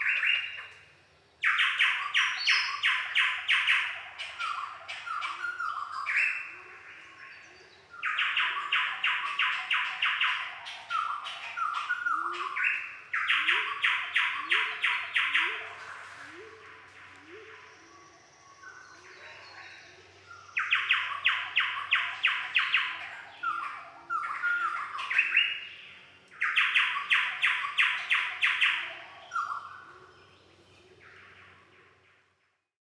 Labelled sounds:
Chowchilla (Orthonyx spaldingii)
- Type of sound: song